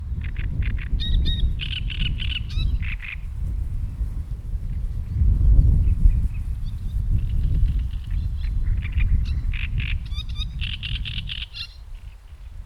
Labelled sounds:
Great Reed Warbler (Acrocephalus arundinaceus)
- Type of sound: song
- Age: adult
- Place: Gmina Osieczna (near Osieczna), leszczyński, Wielkopolskie, Poland
- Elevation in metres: 90
- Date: 2020-07-05 17:10
- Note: Very small lake in farmland. Recorder Zoom H1N. No edit